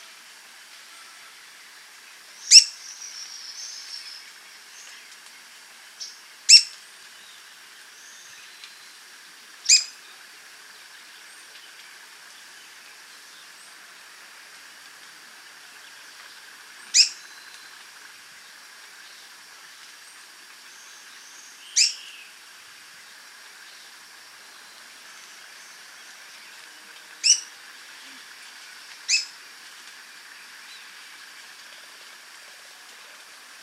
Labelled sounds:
White-throated Spadebill (Platyrinchus mystaceus)
- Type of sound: call